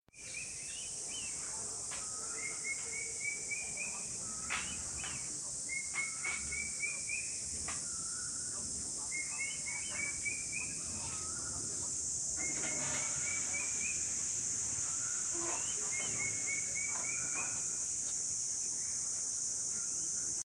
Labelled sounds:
Fork-tailed Drongo-Cuckoo (Surniculus dicruroides)
- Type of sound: call, song
- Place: Bardez (near Penha de França), North Goa, Goa, India
- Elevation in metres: 40
- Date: 2018-04-19 18:49